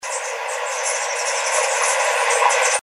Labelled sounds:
Indigo-capped Hummingbird (Saucerottia cyanifrons)
- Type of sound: song
- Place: San Francisco de Sales (Cundinamarca), Colombia
- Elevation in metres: 1500
- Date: 2011-03-12 08:00